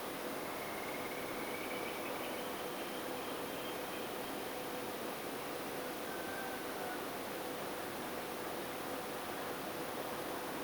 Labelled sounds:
Eurasian Oystercatcher (Haematopus ostralegus)
- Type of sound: alarm call, flight call, nocturnal flight call
- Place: Wijk bij Duurstede, Utrecht, Netherlands
- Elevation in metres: 4
- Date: 2019-04-19 2:27